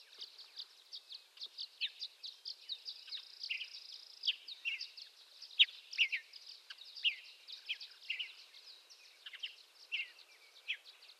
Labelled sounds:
Violet-green Swallow (Tachycineta thalassina)
- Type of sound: dawn song